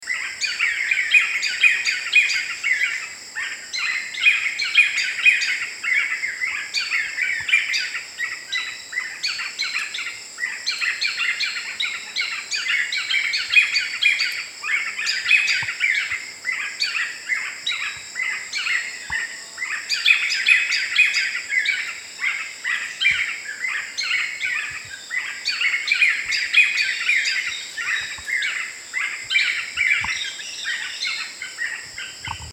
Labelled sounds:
White-fronted Nunbird (Monasa morphoeus)
- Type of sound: call
- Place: Pueblo Nuevo, Mitú, Colombia
- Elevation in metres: 200
- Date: 2014-02-17